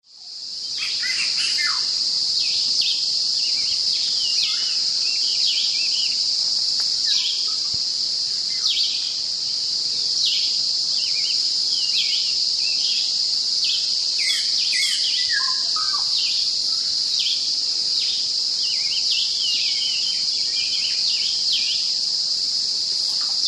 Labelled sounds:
Yellow-rumped Cacique (Cacicus cela)
- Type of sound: call, song
- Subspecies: flavicrissus
- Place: Reserva Natural La Ceiba (Zapotillo - Loja) La Manga, Ecuador
- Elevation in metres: 550
- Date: 2015-04-20 07:30